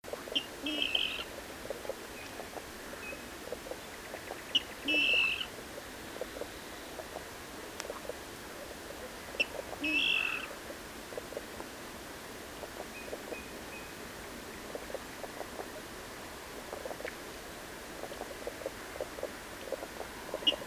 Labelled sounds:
Water Rail (Rallus aquaticus)
- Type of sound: song
- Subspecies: aquaticus
- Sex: female
- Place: Puchaczów, Łęczna County, Lublin Voivodeship, Poland
- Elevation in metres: 170
- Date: 2013-04-27 22:30
- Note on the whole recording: Beside the birds In the background liking place of toad - Pelobates fuscus (Common Spadefoot), Pool Frog (Pelophylax lessonae), Red Fox 0:09.913